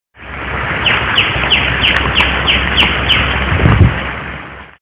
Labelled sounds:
Common Tailorbird (Orthotomus sutorius)
- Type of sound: call
- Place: Bajulmati river, Baluran National park, East Java, Indonesia
- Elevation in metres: 45
- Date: 2013-06-27 13:50
- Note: Bajulmati river is pristine but surrounded by Tectona trees production forest. The weather was good. The sound is quite loud, recordable from 10 m